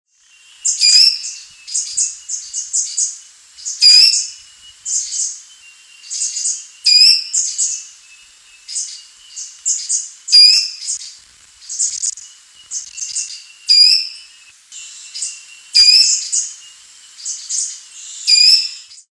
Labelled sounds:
Santa Marta Antpitta (Grallaria bangsi)
- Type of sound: call
- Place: Santa Marta Lorenzo road, Magdalena, Colombia
- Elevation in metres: 500
- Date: 1994-01-03 07:00
- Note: ID certainty 100%. (Archiv. tape 24 side A track 41 seq. A)